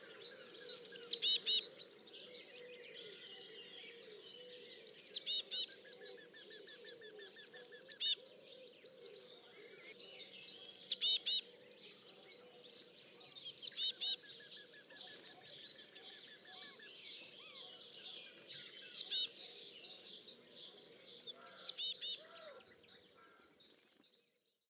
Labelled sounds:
Eurasian Blue Tit (Cyanistes caeruleus)
- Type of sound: song
- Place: Chassey, Côte-d'Or, Bourgogne-Franche-Comté, France
- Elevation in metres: 311
- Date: 2020-04-17 07:30